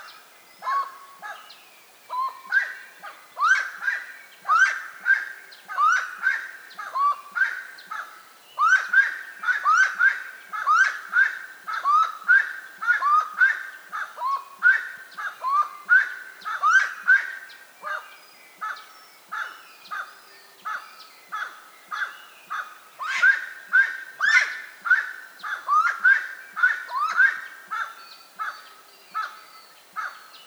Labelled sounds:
Slaty-breasted Wood Rail (Aramides saracura)